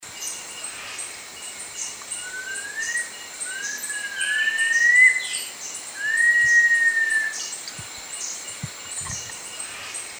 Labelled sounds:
Barred Puffbird (Nystalus radiatus)
- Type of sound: song
- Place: RNA El Paujil (entrance road), Colombia
- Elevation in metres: 240
- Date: 2014-03-03